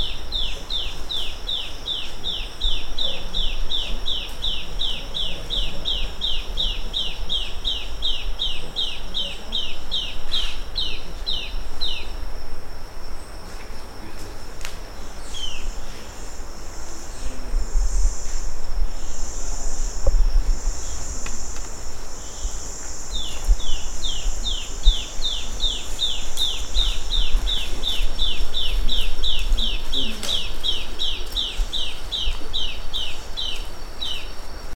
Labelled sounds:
Crescent-chested Puffbird (Malacoptila striata)
- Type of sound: song